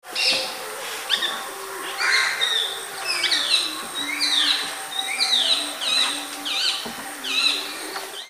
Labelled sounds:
Rose-ringed Parakeet (Psittacula krameri)
- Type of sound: call
- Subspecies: manillensis
- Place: Kollam area backwaters, Kerala, India
- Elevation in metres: 1
- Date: 2006-02-08 18:30